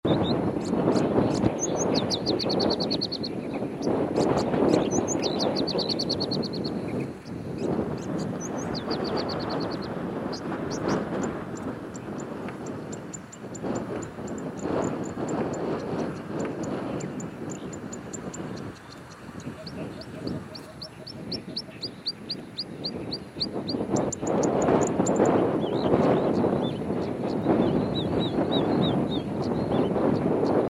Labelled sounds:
Horsfield's Bush Lark (Mirafra javanica)
- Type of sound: call
- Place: Barcelonita, Camarines Sur Province, Luzon, Philippines
- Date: 2007-02-16
- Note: Bird calling from small grassy hummock